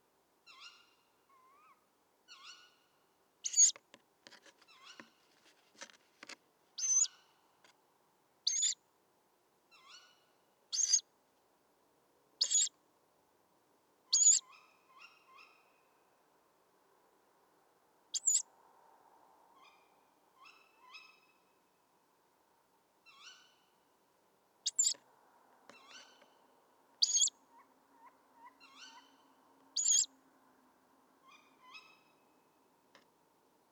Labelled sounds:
Tawny Owl (Strix aluco)